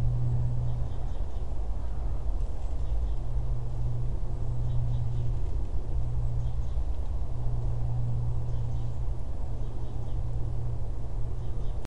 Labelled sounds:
Great Tit (Parus major)
- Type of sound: song